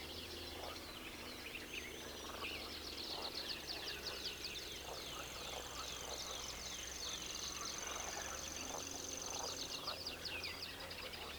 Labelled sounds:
Common Grasshopper Warbler (Locustella naevia)
- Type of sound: song